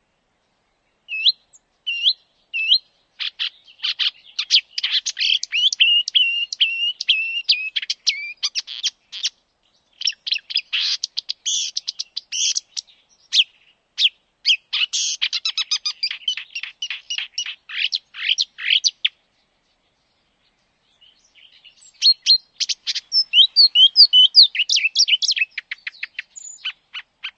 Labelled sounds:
Marsh Warbler (Acrocephalus palustris)